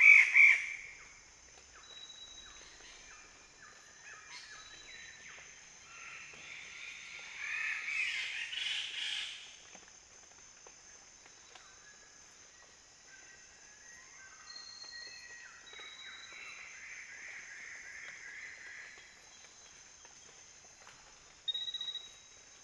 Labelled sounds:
Standardwing (Semioptera wallacii)
- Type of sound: song